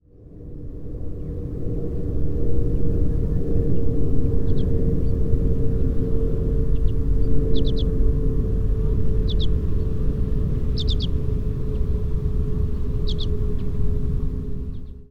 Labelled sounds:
Lesser Redpoll (Acanthis cabaret)
- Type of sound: flight call
- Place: Luccombe Down (near Ventnor), Isle of Wight, England, United Kingdom
- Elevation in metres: 240
- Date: 2021-11-02 07:26